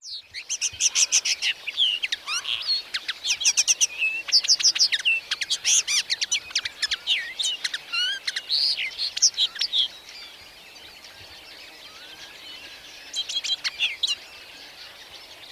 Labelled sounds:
Common Linnet (Linaria cannabina)
- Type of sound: song
- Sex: male
- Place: Valencia de Don Juan (near Alcuetas), León, Castilla y León, Spain
- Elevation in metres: 850
- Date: 2024-02-20 14:00